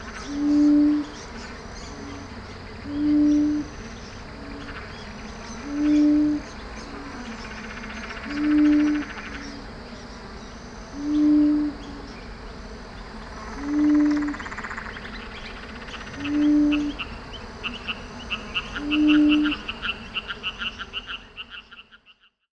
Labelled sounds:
Common Bronzewing (Phaps chalcoptera)
- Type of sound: song